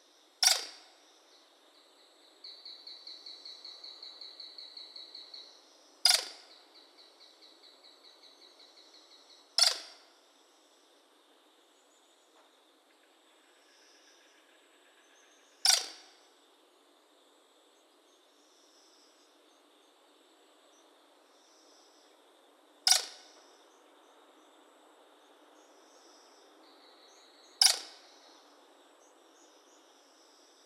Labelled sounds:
Blue Coua (Coua caerulea)
- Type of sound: call